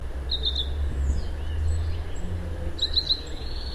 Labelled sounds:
Yellow-throated Euphonia (Euphonia hirundinacea)
- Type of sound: call
- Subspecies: hirundinacea
- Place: Mecayapan, Mecayapan, Veracruz, Mexico
- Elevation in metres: 320
- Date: 2017-06-26 19:00